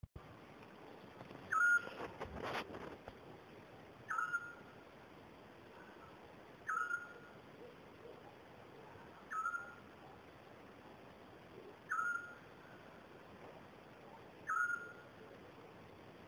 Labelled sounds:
Eurasian Scops Owl (Otus scops)
- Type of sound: call
- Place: Albeștii Pământeni, Comuna Albeștii de Argeș, Județul Argeș, Romania
- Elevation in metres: 500
- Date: 2019-07-31 23:30